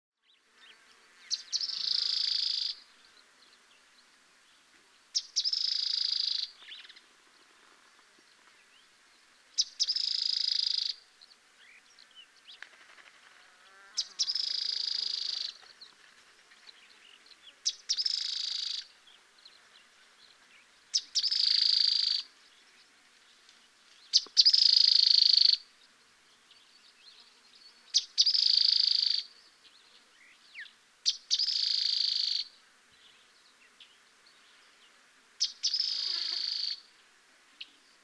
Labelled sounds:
Namaqua Warbler (Phragmacia substriata)
- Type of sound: song
- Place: Tangua river bridge south of Calvinia, Northern Cape, South Africa
- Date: 2017-09-19 15:00